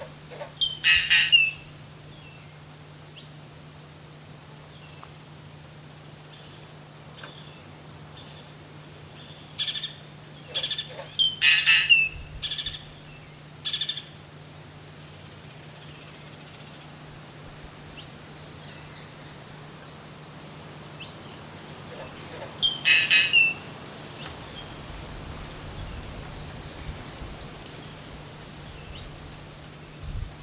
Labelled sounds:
Mexican Cacique (Cassiculus melanicterus)
- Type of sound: song